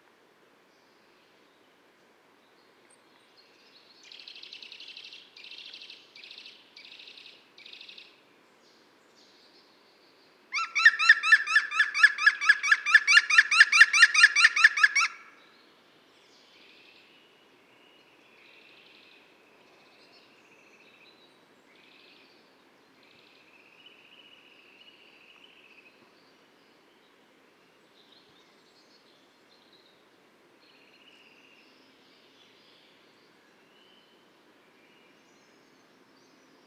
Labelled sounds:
European Green Woodpecker (Picus viridis)
- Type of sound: song